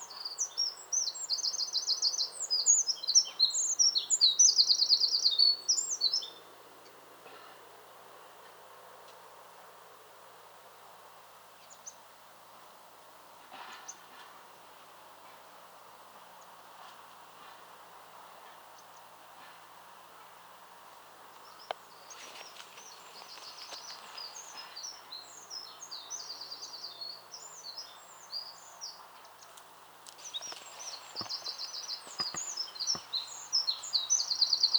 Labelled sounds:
Eurasian Wren (Troglodytes troglodytes)
- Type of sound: song